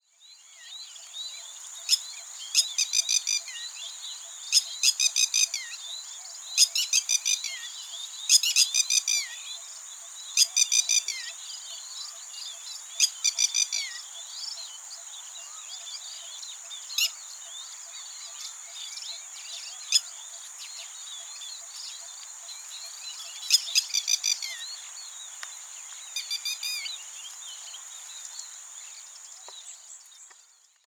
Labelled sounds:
Red-wattled Lapwing (Vanellus indicus)
- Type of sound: call, song
- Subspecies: atronuchalis
- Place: Pathum Thani Rice Research Centre, Thanyaburi District, Pathum Thani, Thailand
- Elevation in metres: 0
- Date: 2022-01-02 17:00